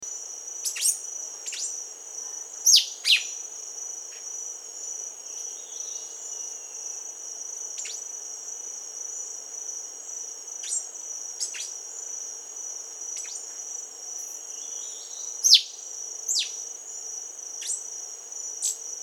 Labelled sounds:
Yellow-green Grosbeak (Caryothraustes canadensis)
- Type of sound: call
- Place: Capuchinbird Road, Bolivar, Venezuela
- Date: 2007-01-02 16:00